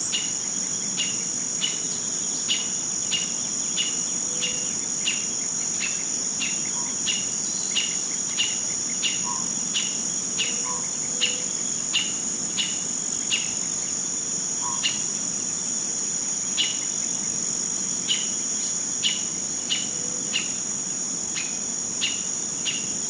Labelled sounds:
Pale-legged Hornero (Furnarius leucopus)